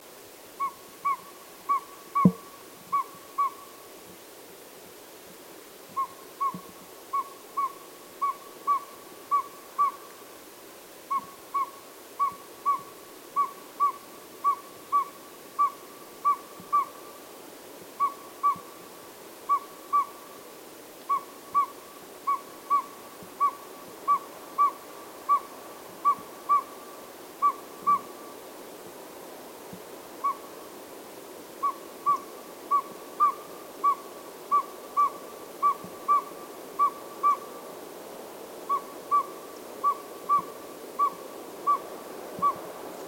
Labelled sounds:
Mountain Pygmy Owl (Glaucidium gnoma)
- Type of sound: call
- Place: Rustler Park Rd, Chiricahua Natl Forest, Cochise County, Arizona, United States
- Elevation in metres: 2400
- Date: 2014-11-09 17:15
- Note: Found where the XC marker is located on the map: at a saddle between Onion Saddle and Barfoot Junction. Seen well at a distance of only 10 meters, photographed, and video recorded. Habitat: mixed coniferous-oak forest close to the edge of an area that burned several years ago. Equipment: Olympus LS-10 equipped with a Sennheiser ME62 microphone and a Telinga 22 inch dish. Modifications to the file: cropped. The sound of a cable bumping into the dish is audible 2 seconds into the recording